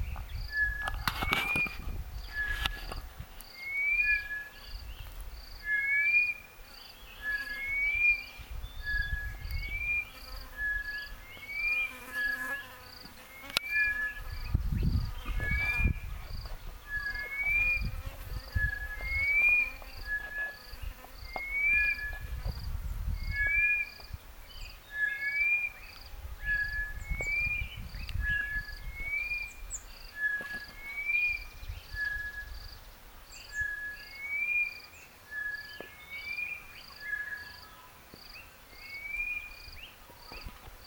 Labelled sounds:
Southern Boubou (Laniarius ferrugineus)
- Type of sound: call